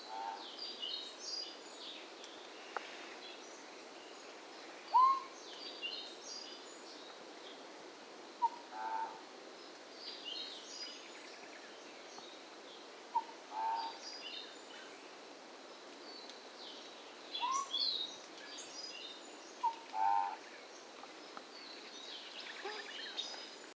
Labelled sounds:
Rufous-and-white Wren (Thryophilus rufalbus)
- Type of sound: song